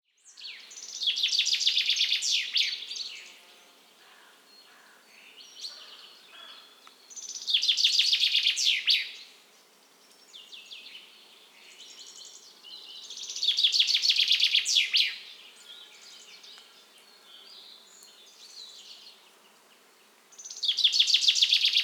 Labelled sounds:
Common Chaffinch (Fringilla coelebs)
- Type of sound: song
- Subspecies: transcaspia
- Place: Darkesh, Maneh Va Samalqan, North Khorasan Province, Iran
- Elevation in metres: 1600
- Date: 2022-04-29 17:40